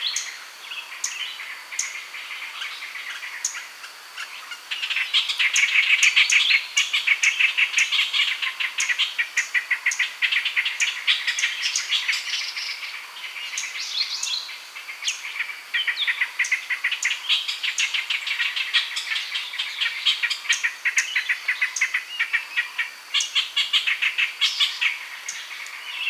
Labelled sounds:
Ochraceous Bulbul (Alophoixus ochraceus)
- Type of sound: song